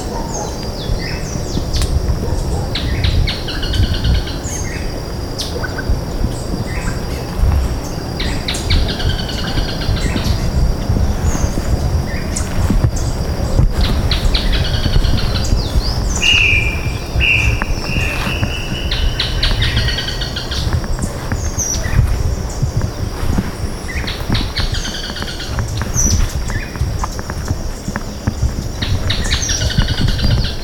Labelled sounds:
Canebrake Groundcreeper (Clibanornis dendrocolaptoides)
- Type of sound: song